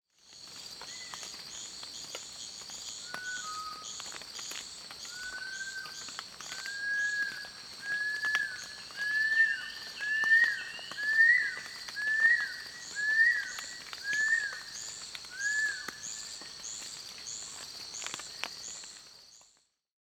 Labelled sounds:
Bush Stone-curlew (Burhinus grallarius)
- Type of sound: song
- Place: Wetherby Rd, Mareeba Shire, Queensland, Australia
- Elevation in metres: 400
- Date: 2020-01-16 05:00